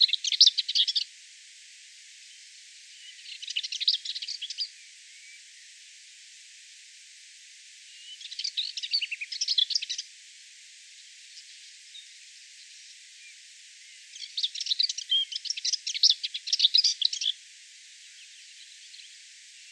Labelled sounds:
Eastern Subalpine Warbler (Curruca cantillans)
- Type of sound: song